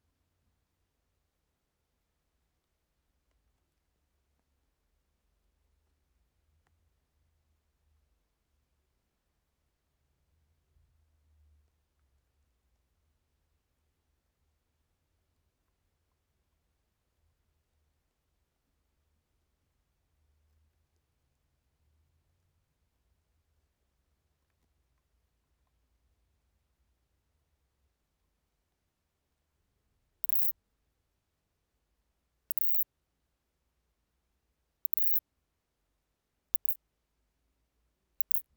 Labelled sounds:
Cyprian Plump Bush-cricket (Isophya mavromoustakisi)
- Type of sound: calling song